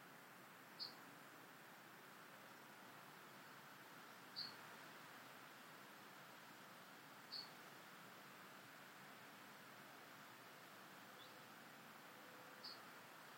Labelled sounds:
Yellowhammer (Emberiza citrinella)